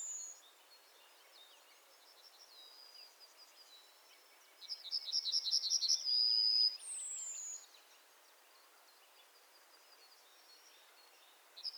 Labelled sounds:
Yellowhammer (Emberiza citrinella)